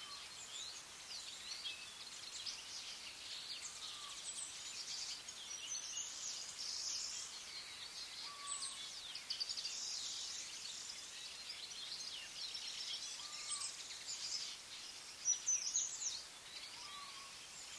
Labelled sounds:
Short-toed Treecreeper (Certhia brachydactyla)